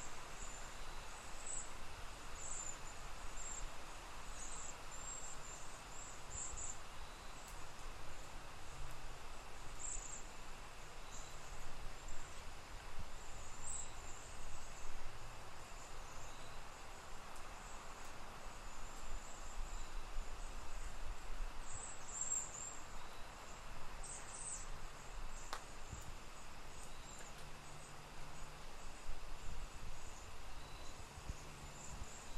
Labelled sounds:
Cedar Waxwing (Bombycilla cedrorum)
- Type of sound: call